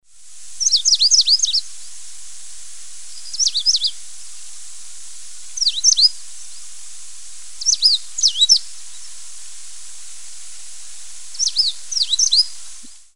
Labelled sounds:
Coal-crested Finch (Charitospiza eucosma)
- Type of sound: song
- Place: Chapada Guimaraes, Mato Grosso, Brazil
- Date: 1992-09-12